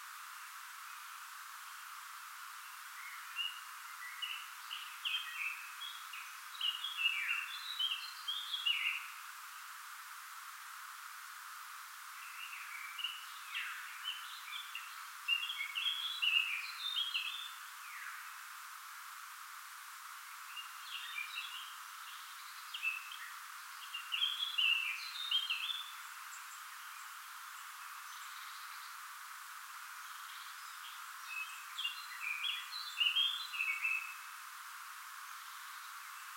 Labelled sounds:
Eurasian Blackcap (Sylvia atricapilla)
- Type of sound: song